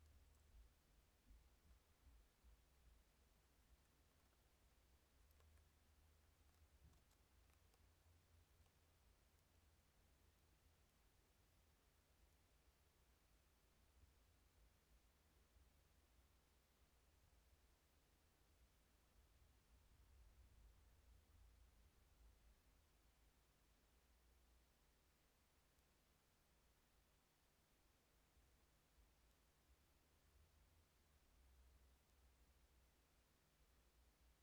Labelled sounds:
Cyprian Plump Bush-cricket (Isophya mavromoustakisi)
- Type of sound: calling song